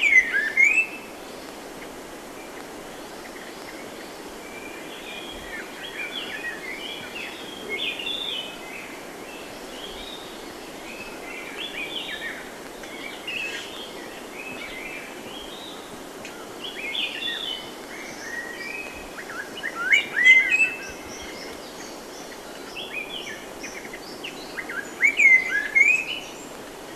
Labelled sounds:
Tanzanian Illadopsis (Illadopsis distans)
- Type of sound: song